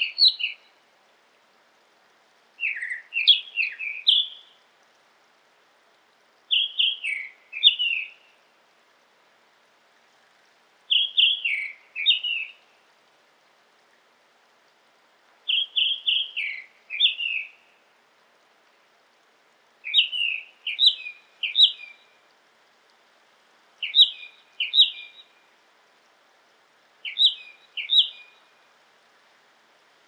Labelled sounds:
Tropical Mockingbird (Mimus gilvus)
- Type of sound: song